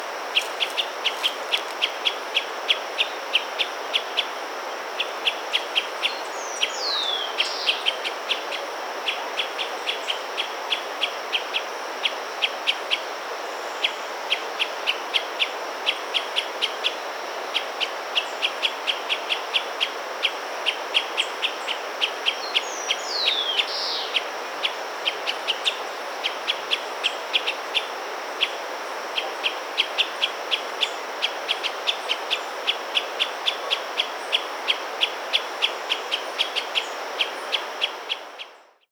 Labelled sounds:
Tooth-billed Tanager (Piranga lutea)
- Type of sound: call
- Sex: male
- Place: Ukuku Rural Lodge, Juntas, Ibague, Tolima, Colombia @ (4.5585, -75.3275), Colombia
- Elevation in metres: 1900
- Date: 2020-07-16 09:00